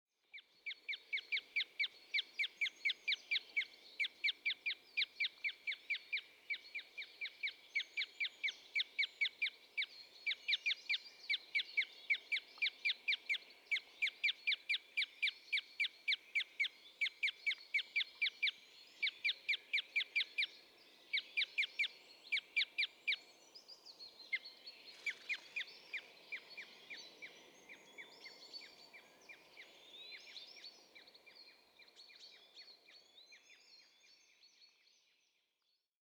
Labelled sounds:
Red Crossbill (Loxia curvirostra)
- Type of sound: alarm call, call
- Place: Tivedens National Park, Västergötland, Sweden
- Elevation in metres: 170
- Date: 2016-05-19 05:27